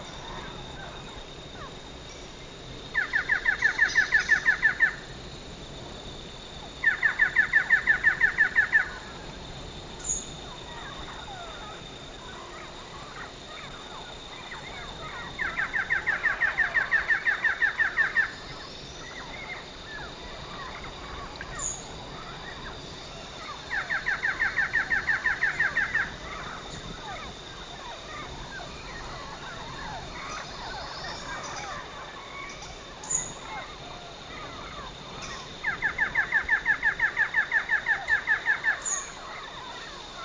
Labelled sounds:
Variable Antshrike (Thamnophilus caerulescens)
- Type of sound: song
- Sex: male
- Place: Parque Nacional Chaco, Sargento Cabral Department, Chaco Province, Argentina
- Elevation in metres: 80
- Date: 1998-08-23 08:00
- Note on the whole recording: Songs of a male antshrike following a mixed flock